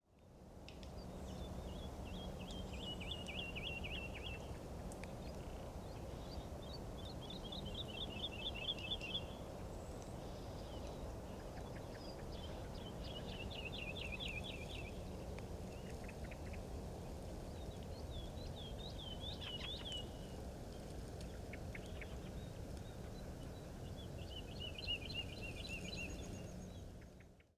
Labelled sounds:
Woodlark (Lullula arborea)
- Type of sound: song
- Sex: male
- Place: Arrondissement de Gap (near Montgardin), Hautes-Alpes, Provence-Alpes-Côte d'Azur, France
- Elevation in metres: 1300
- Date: 2024-01-31 11:48